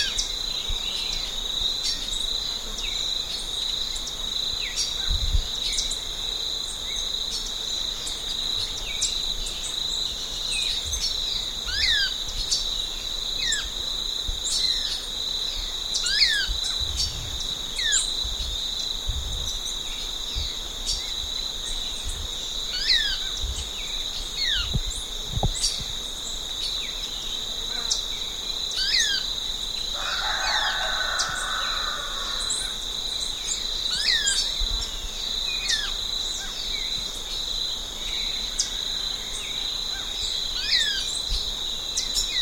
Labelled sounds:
Maranon Spinetail (Synallaxis maranonica)
- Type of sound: territorial calling?